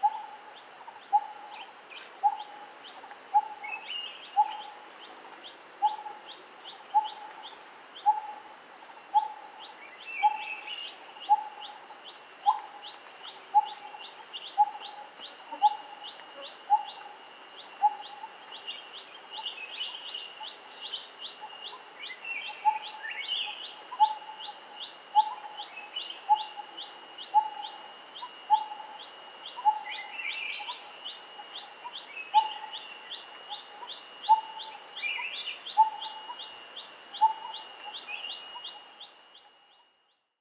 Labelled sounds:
Coppersmith Barbet (Psilopogon haemacephalus)
- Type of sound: song